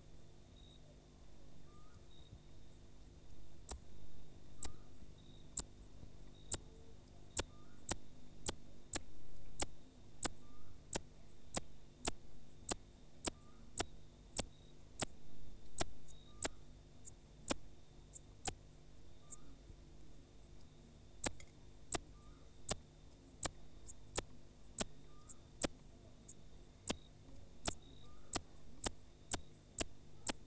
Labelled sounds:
Cyclades Marbled Bush-cricket (Eupholidoptera kykladica)
- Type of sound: calling song